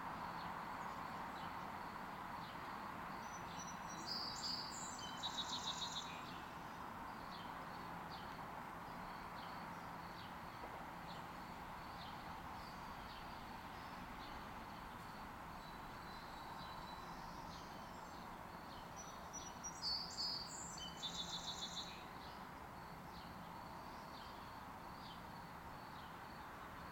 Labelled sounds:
Song Sparrow (Melospiza melodia)
- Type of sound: song